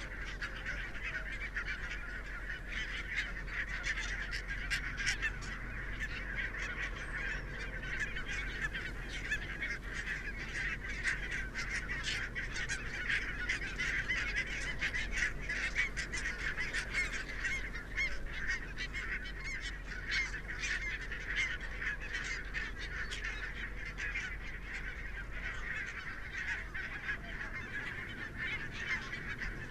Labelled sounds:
Barnacle Goose (Branta leucopsis)